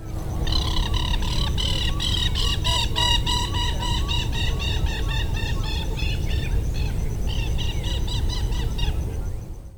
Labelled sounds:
African Jacana (Actophilornis africanus)
- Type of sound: flight call
- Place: Mosi-oa-Tunya NP, Livingstone, Southern, Zambia
- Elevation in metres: 900
- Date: 2013-03-07 08:00
- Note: Call on take-off, then again on landing